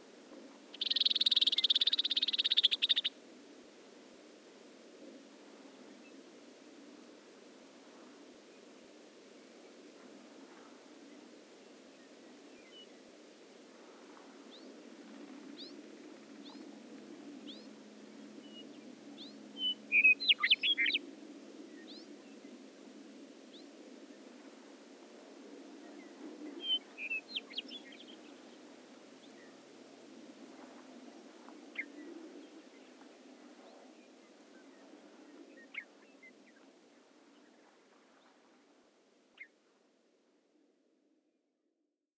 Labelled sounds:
Western Meadowlark (Sturnella neglecta)